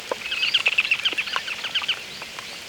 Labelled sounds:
Ruddy Turnstone (Arenaria interpres)
- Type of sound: call
- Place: Nordfriesland (near Tönning), Schleswig-Holstein, Germany
- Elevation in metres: 0
- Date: 2023-08-24 18:30
- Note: call out of multi-species flock of resting waders